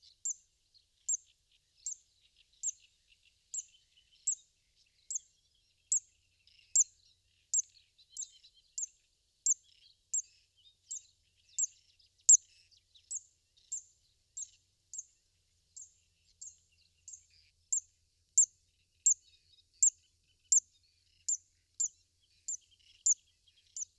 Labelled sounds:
Zitting Cisticola (Cisticola juncidis)
- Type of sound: song
- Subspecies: juncidis
- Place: House of Nature (near Lattes), Hérault, Occitanie, France
- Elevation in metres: 0
- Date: 2019-05-16 10:30